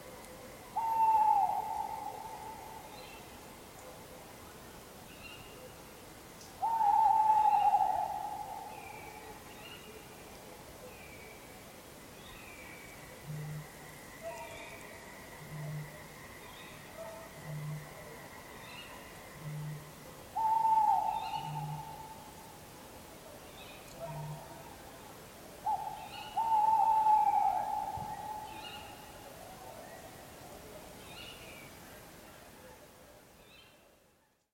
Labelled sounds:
Tawny Owl (Strix aluco)